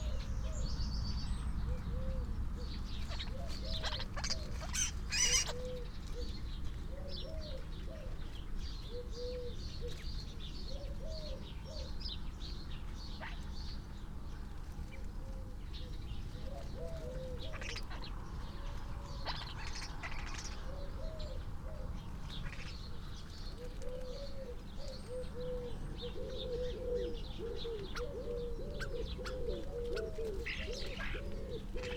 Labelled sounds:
Common Starling (Sturnus vulgaris)